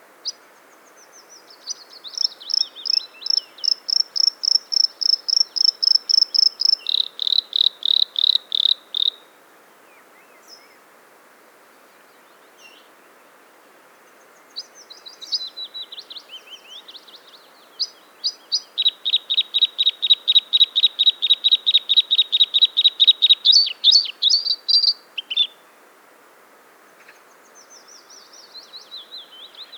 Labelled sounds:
Bluethroat (Luscinia svecica)
- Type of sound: song